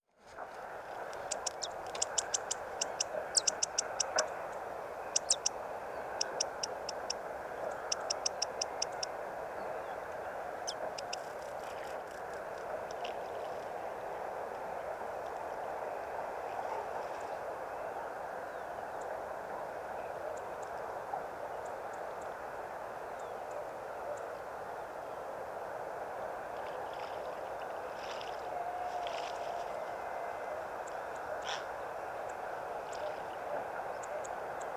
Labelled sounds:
Zitting Cisticola (Cisticola juncidis)
- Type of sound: call
- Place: Castro Marim (near Vila Real de Santo António), Castro Marim, Faro District, Portugal
- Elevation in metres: 0
- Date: 2023-11-10 09:00
- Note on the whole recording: "conversational" calling between two perched individuals